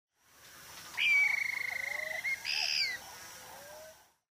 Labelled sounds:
Swainson's Flycatcher (Myiarchus swainsoni)